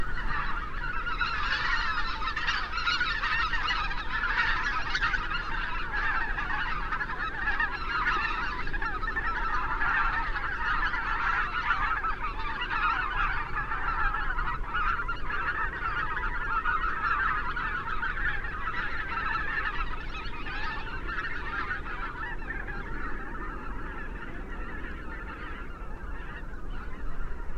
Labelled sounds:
Greater White-fronted Goose (Anser albifrons)
- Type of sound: flight call
- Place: North Slob, Wexford, County Wexford, Ireland
- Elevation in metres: 0
- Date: 2021-11-15 16:30